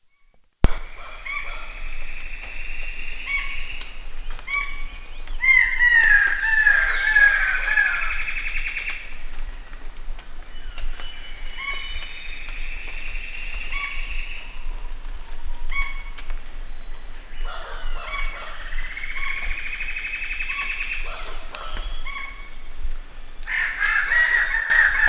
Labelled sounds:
Common Paradise Kingfisher (Tanysiptera galatea)
- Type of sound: song
- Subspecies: browningi
- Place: Foli, Halmahera, Indonesia
- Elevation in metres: 80
- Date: 2010-09-23